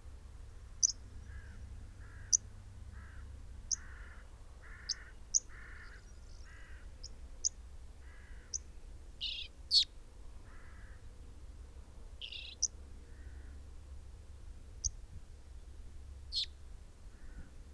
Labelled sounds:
Corn Bunting (Emberiza calandra)
- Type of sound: call